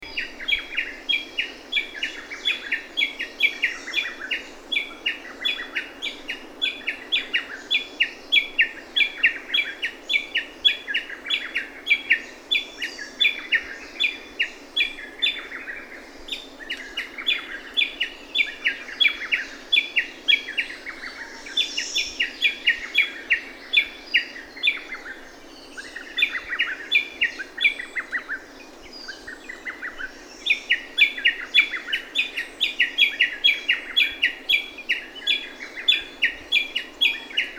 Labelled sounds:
Japanese Bush Warbler (Horornis diphone)
- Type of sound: call
- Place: Miyake-jima, lakeside (2), Japan
- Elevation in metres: 60
- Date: 2013-06-19 09:20
- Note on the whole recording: When I made this recording I thought it was Brown-eared Bulbul Hypsipetes amaurotis but I am now pretty sure (but not 100%) that it was in fact Japanese Bush Warbler